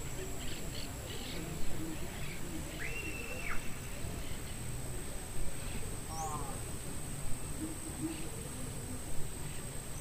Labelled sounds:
Sayaca Tanager (Thraupis sayaca)
- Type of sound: song